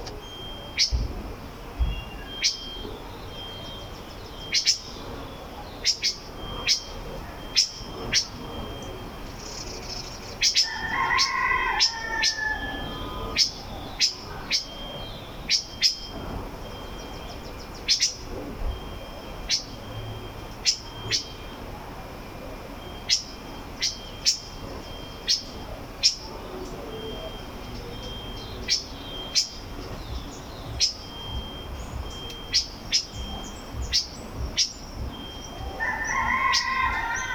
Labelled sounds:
Compact Weaver (Ploceus superciliosus)